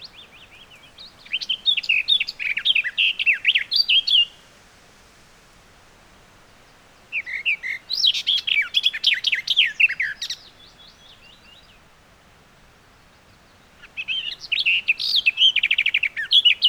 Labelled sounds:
Garden Warbler (Sylvia borin)